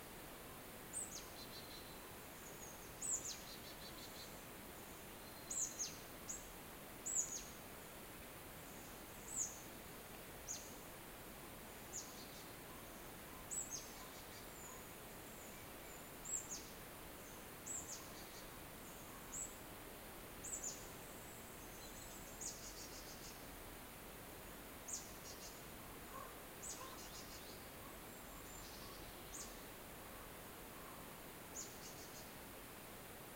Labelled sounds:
Marsh Tit (Poecile palustris)
- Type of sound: call
- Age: adult
- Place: Dubrava, Brescki rajon, Brest Region, Belarus
- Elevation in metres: 160
- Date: 2021-07-23 06:10
- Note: Another call of Eurasian Blue Tit?